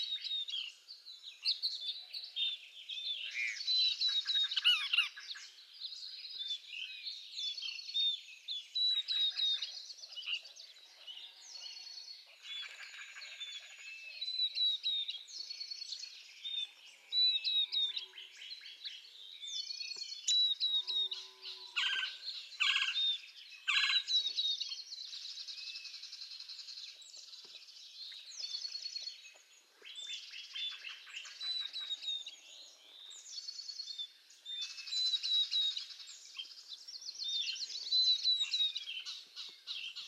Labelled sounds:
Northern Beardless Tyrannulet (Camptostoma imberbe)
- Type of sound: dawn song